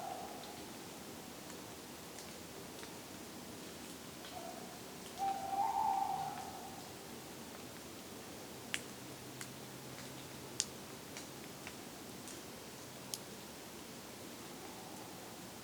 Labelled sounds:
Tawny Owl (Strix aluco)
- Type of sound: song